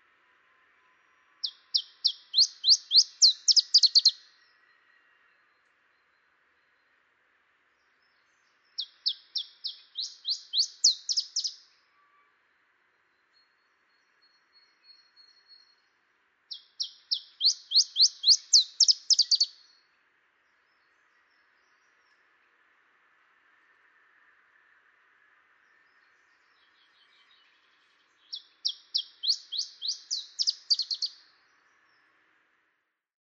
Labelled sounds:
Iberian Chiffchaff (Phylloscopus ibericus)
- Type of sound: song